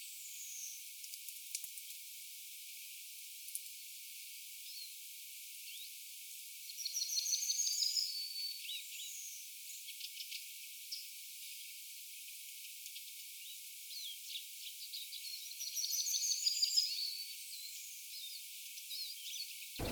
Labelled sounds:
Yellowhammer (Emberiza citrinella)
- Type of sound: song